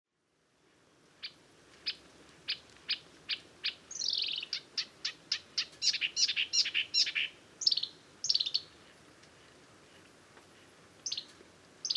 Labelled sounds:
Marsh Warbler (Acrocephalus palustris)
- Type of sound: song
- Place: Bārbeles pagasts, Latvia
- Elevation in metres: 40
- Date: 2008-07-05 02:47